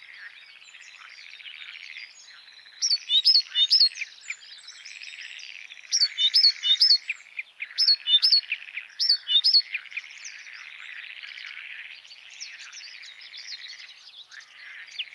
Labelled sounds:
Blyth's Reed Warbler (Acrocephalus dumetorum)